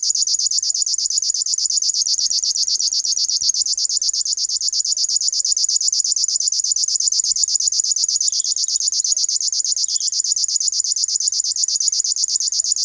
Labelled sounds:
River Warbler (Locustella fluviatilis)
- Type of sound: song